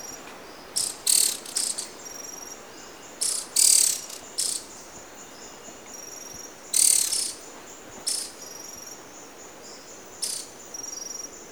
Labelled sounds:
Spotted Antbird (Hylophylax naevioides)
- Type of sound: alarm call